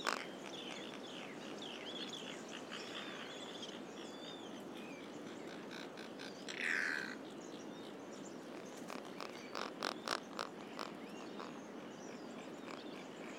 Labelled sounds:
Brown Noddy (Anous stolidus)
- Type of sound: call